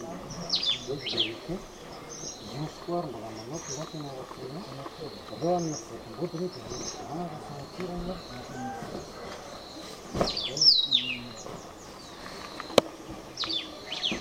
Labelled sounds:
Madagascar Wagtail (Motacilla flaviventris)
- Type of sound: call
- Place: Centr'est Hotel, Ranomafana NP, Fianarantsoa Prov., Madagascar
- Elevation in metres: 650
- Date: 2016-11-24 06:00
- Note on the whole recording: Very vocal around the C'entrest Hotel